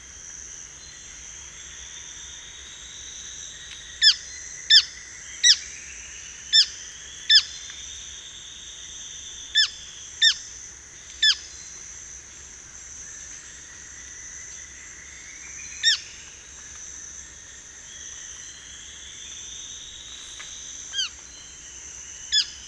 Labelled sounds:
White-flanked Antwren (Myrmotherula axillaris)
- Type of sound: call